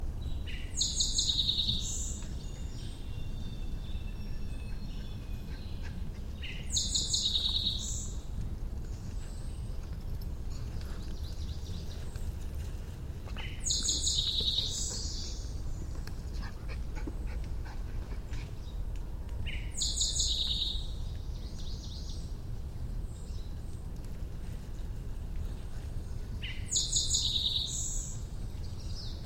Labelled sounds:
Spotted Towhee (Pipilo maculatus)
- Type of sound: song
- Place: Mex DF entrance Desierto de los Leones, Mexico
- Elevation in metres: 2900
- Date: 2015-06-15 08:00